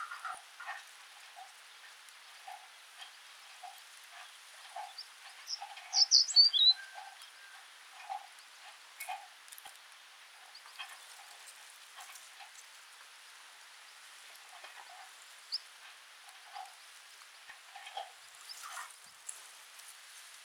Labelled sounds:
Crested Bunting (Emberiza lathami)
- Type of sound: song